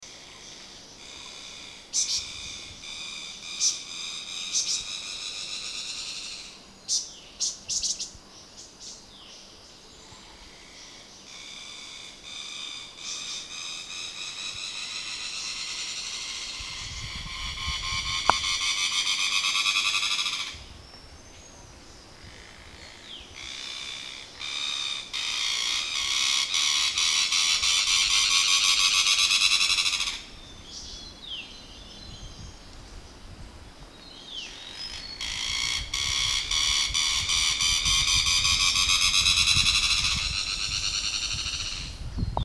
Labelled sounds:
Fire-tufted Barbet (Psilopogon pyrolophus)
- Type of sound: song
- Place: Bukit Fraser, border of Pahang and Selangor, Malaysia
- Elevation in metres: 1250
- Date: 2009-11-26 09:15